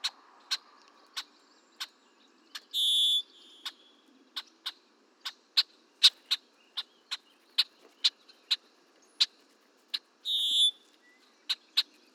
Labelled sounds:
Red-winged Blackbird (Agelaius phoeniceus)